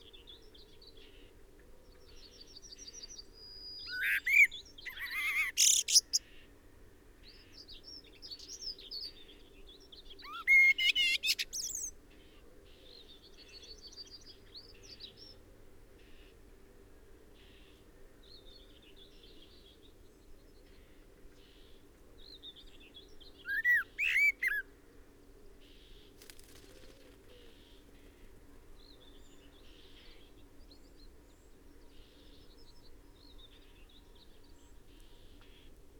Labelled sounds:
Common Blackbird (Turdus merula)